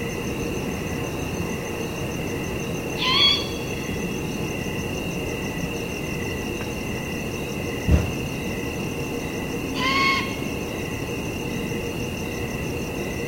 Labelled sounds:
Great Horned Owl (Bubo virginianus)
- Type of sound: begging call